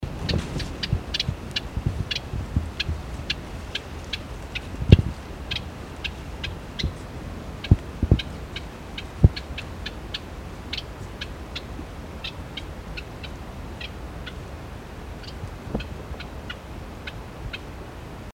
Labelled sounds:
Manchurian Reed Warbler (Acrocephalus tangorum)
- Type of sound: alarm call, call
- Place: Muraviovka Park, Russian Federation
- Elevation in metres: 120
- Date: 2016-09-17 10:00